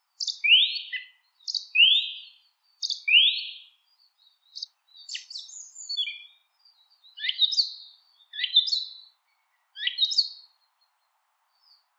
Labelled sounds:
Song Thrush (Turdus philomelos)
- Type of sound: song